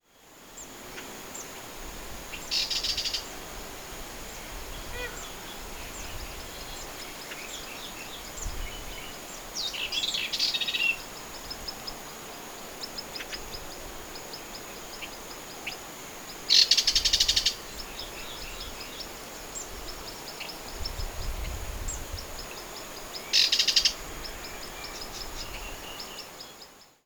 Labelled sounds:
Sardinian Warbler (Curruca melanocephala)
- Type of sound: call, song
- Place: Marjal dels Moros (Sagunt), Valencia, Comunidad Valenciana, Spain
- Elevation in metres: 0
- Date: 2020-07-09 20:35